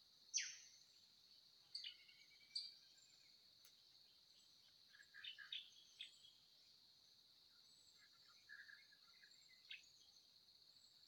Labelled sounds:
Common Square-tailed Drongo (Dicrurus ludwigii)
- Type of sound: call